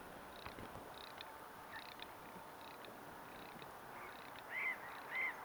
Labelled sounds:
Garganey (Spatula querquedula)
- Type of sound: call
- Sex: male
- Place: Gmina Zator (near Zator), oświęcimski, małopolskie, Poland
- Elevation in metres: 240
- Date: 2022-03-22 09:00